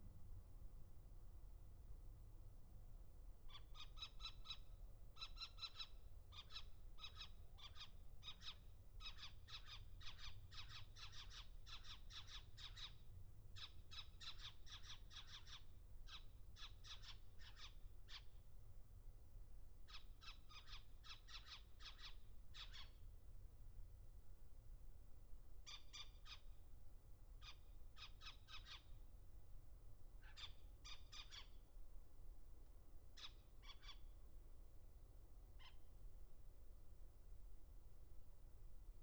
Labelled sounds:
Little Owl (Athene noctua)
- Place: Arrondissement de Loches (near Genillé), Indre-et-Loire, Centre-Val de Loire, France
- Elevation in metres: 110
- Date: 2023-01-29 07:00